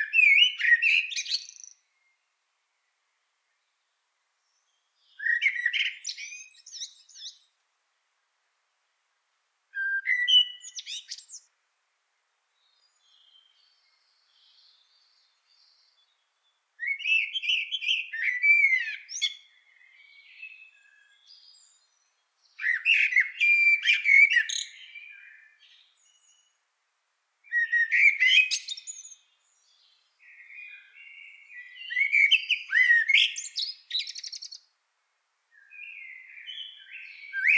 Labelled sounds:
Common Blackbird (Turdus merula)
- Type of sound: dawn song